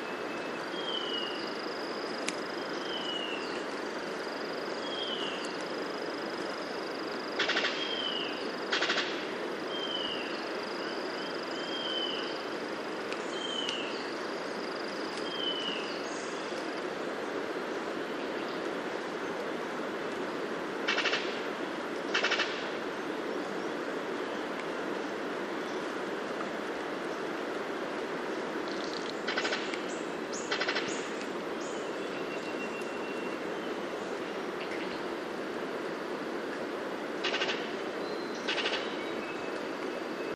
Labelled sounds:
Brown Sicklebill (Epimachus meyeri)
- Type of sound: song